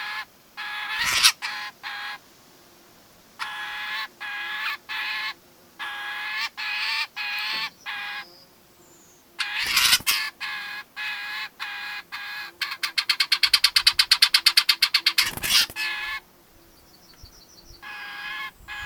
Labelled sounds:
Barred Warbler (Curruca nisoria)
- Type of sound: alarm call
- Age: juvenile
- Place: Neretas pagasts, Nereta Municipality, Latvia
- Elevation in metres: 90
- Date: 2023-07-15 10:35
- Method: in the hand